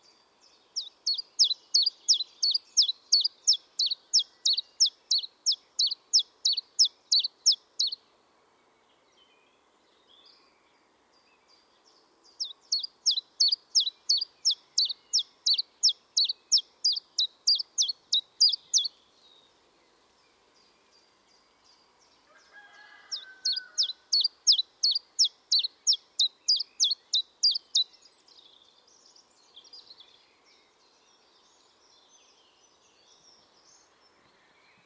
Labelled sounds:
Common Chiffchaff (Phylloscopus collybita)
- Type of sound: song